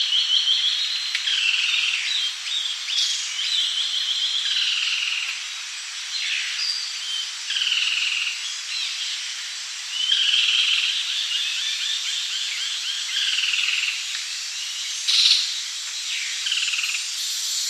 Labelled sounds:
Olive-backed Foliage-gleaner (Automolus infuscatus)
- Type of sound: song
- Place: Kourou, Eaux-Claires, French Guiana
- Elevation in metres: 10
- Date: 2018-03-20 10:30